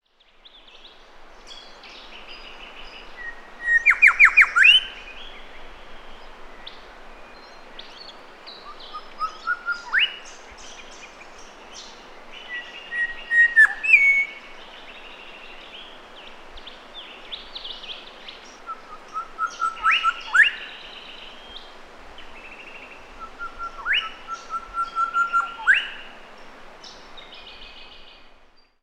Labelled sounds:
Grey Shrikethrush (Colluricincla harmonica)
- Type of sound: song
- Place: Davies Creek National Park (near Koah), Mareeba Shire, Queensland, Australia
- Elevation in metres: 550
- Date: 2012-09-09 16:00